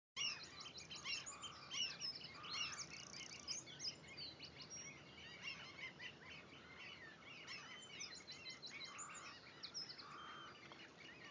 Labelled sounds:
Common Gull (Larus canus)
- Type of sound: call
- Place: Pier (near Virkie), Shetland Islands, Scotland, United Kingdom
- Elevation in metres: 0
- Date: 2019-03-01 08:58
- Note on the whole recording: Unmodified recording of birds calling at colony; Shetland Wren in foreground